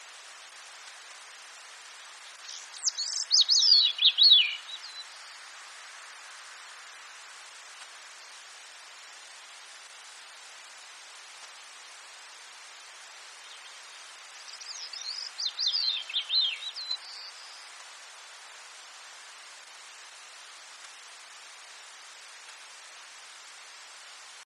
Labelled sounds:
Grey-cheeked Thrush (Catharus minimus)
- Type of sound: song